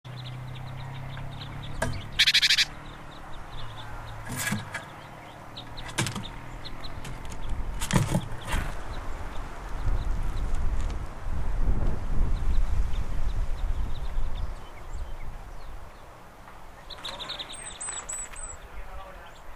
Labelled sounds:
Great Tit (Parus major)
- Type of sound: alarm call, call
- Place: refugio de la serpiente, estepa, Sevilla, Andalucía, Spain
- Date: 2015-01-10
- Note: In a bird feeder. Mountains wiht forest of Pinus Alepensis. En un comedero de pájaros. montañas con bosque de pinus Alepensis